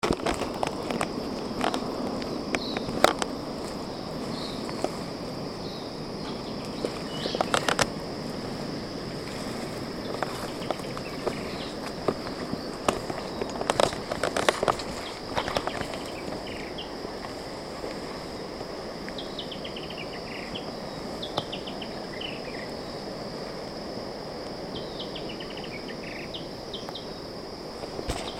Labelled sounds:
Norfolk Robin (Petroica multicolor)
- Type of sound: song
- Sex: male
- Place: Burnt Pine, Australia
- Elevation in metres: 160
- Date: 2013-01-28 10:00